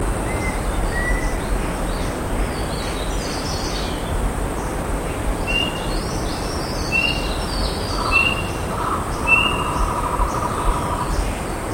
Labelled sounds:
Rusty-breasted Cuckoo (Cacomantis sepulcralis)
- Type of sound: song
- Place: Java; Cibodas, Indonesia
- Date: 1999-05-08
- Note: Previously published on AVoCet as AV4892. Certainty: 100%. ID determined by: unseen; same bird as 1-2. GPS: Estimate from GoogleEarth. Habitat: good primary forest